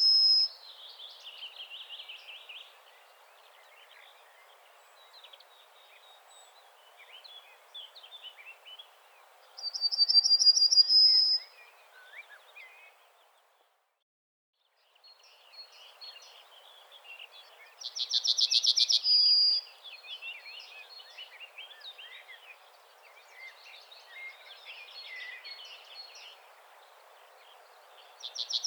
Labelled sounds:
Yellowhammer (Emberiza citrinella)
- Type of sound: song